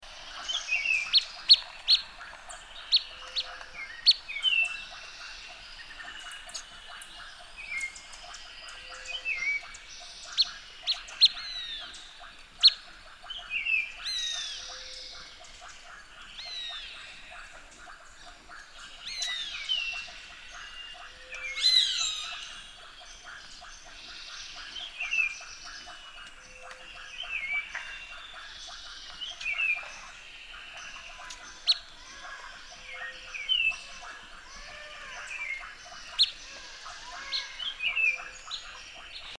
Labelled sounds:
Blackish Pewee (Contopus nigrescens)
- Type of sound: call
- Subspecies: nigrescens
- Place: Shaime cutoff road, Zamora-Chinchipe, Ecuador
- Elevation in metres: 940
- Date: 2011-08-13 06:40